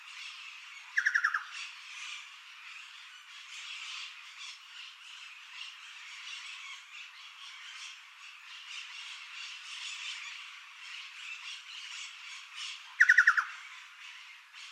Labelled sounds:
Chucao Tapaculo (Scelorchilus rubecula)
- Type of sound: song
- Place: Chonchi, Chiloe, X Región, Chile
- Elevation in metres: 10
- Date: 2015-04-22 10:00